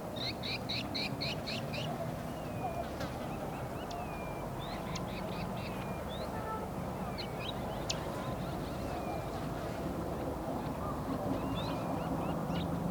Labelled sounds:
Scissor-tailed Kite (Chelictinia riocourii)